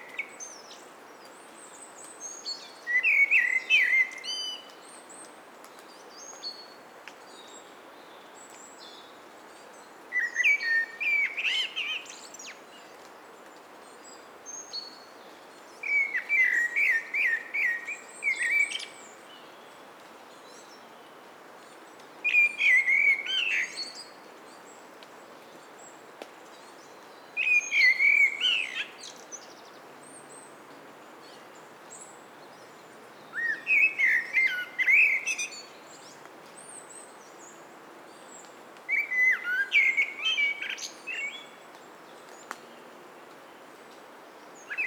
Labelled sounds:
Common Blackbird (Turdus merula)
- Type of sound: song